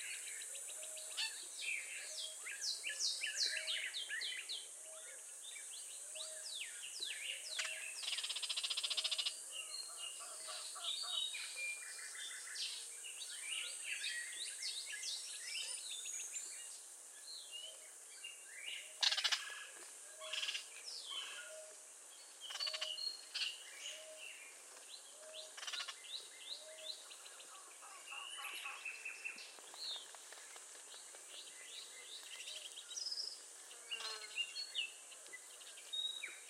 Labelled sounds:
Streak-backed Oriole (Icterus pustulatus)